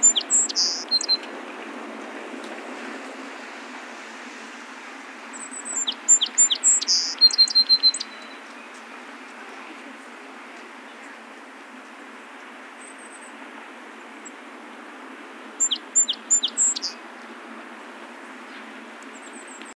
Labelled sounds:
Song Sparrow (Melospiza melodia)
- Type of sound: song